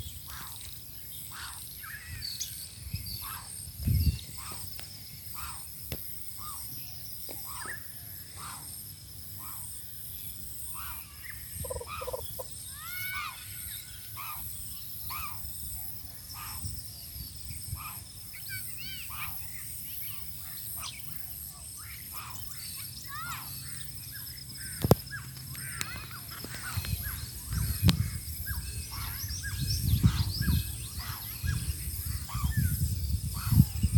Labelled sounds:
White-browed Crake (Poliolimnas cinereus)
- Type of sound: alarm call, call
- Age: adult
- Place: East Point, Darwin Municipality, Northern Territory, Australia
- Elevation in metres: 20
- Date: 2021-11-25 17:39
- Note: alarm call; [also calls of frog, and some passing children]